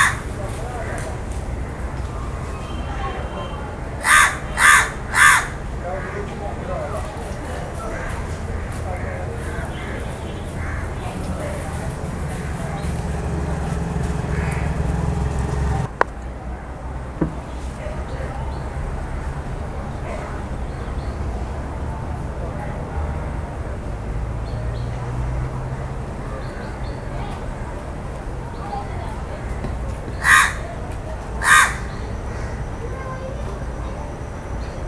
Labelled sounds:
House Crow (Corvus splendens)
- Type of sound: call